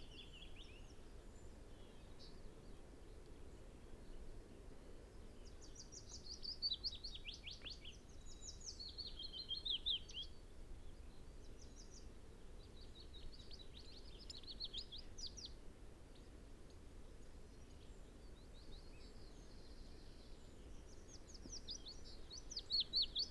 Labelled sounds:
Willow Warbler (Phylloscopus trochilus)
- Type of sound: song